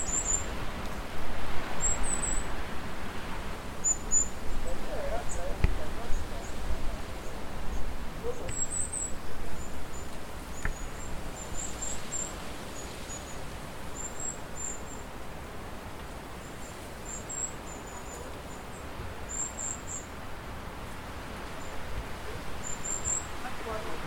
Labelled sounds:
Common Firecrest (Regulus ignicapilla)